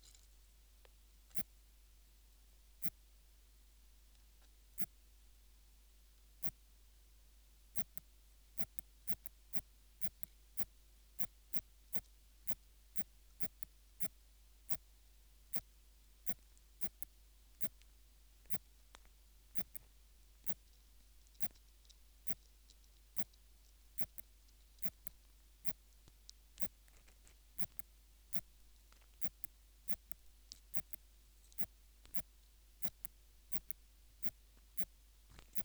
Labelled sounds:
Sickle-bearing Bush-cricket (Phaneroptera falcata)